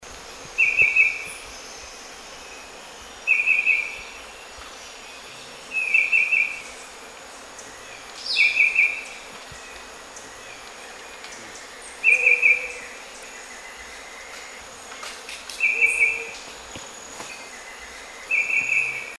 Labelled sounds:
Green Shrike-Vireo (Vireolanius pulchellus)
- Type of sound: song
- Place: Bosque del Rio Tigre Lodge, Osa Peninsula, Costa Rica
- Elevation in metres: 130
- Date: 2014-01-21 10:30